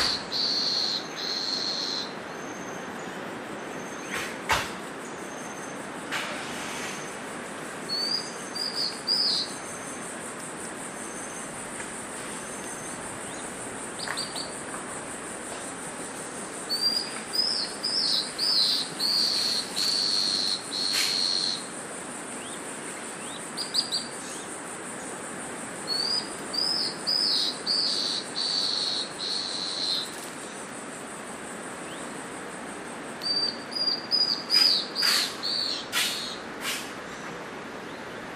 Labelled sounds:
Scaled Antbird (Drymophila squamata)
- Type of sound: song